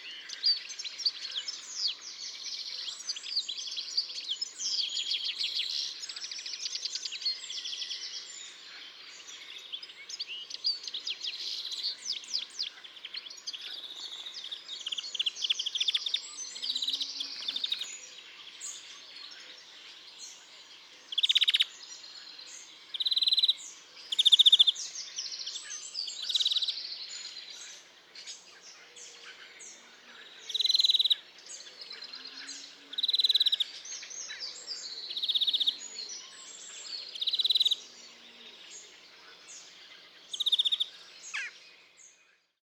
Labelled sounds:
European Greenfinch (Chloris chloris)
- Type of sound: song